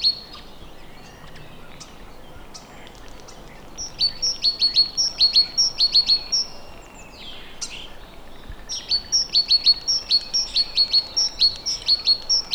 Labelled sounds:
Great Tit (Parus major)
- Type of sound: song